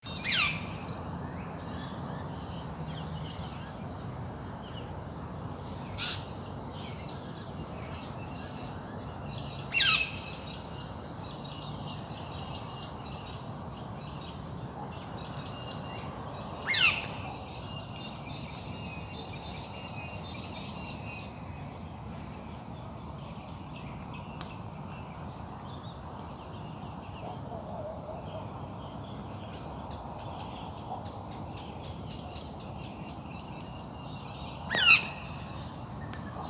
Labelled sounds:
Australasian Figbird (Sphecotheres vieilloti)
- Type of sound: song
- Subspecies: ashbyi
- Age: adult
- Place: Tiwi, City of Darwin, Northern Territory, Australia
- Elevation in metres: 10
- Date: 2021-09-17 08:06
- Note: calls from solitary bird